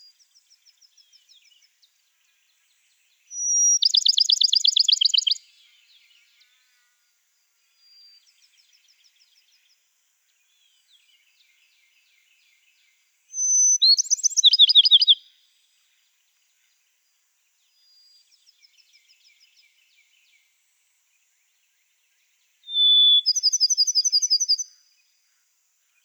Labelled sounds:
Bachman's Sparrow (Peucaea aestivalis)
- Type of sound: song